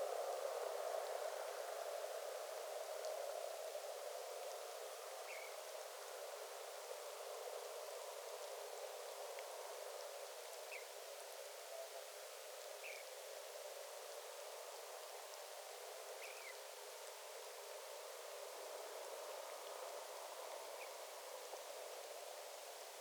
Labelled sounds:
Eurasian Dotterel (Charadrius morinellus)
- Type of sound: call